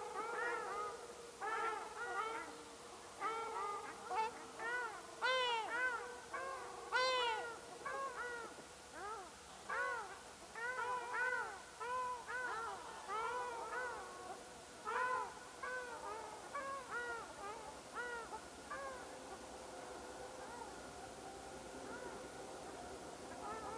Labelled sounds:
Ruddy Shelduck (Tadorna ferruginea)
- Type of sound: call